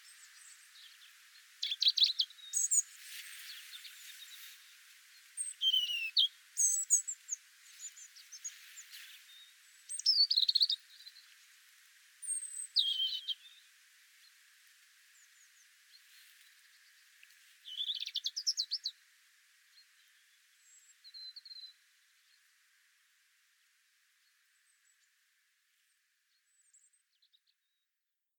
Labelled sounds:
European Robin (Erithacus rubecula)
- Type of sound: song